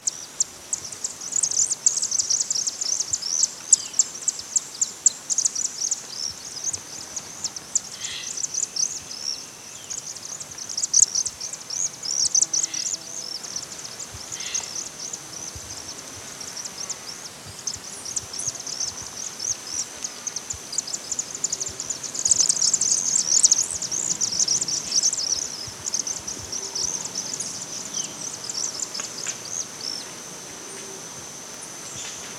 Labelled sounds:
Grey-rumped Swift (Chaetura cinereiventris)
- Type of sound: call
- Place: Finca Monteverde at Olinda II, Merida, Venezuela
- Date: 2000-07-26 09:00
- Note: ID certainty 90%. (Archiv. tape 113 side A track 4 seq. A)